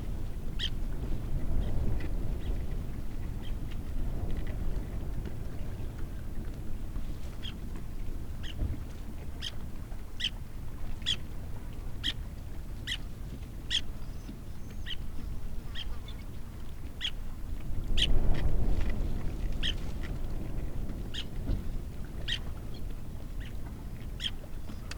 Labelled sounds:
Black-naped Tern (Sterna sumatrana)
- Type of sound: call